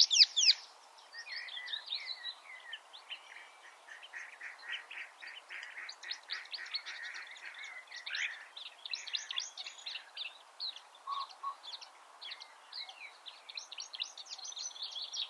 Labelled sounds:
Marsh Warbler (Acrocephalus palustris)
- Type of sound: song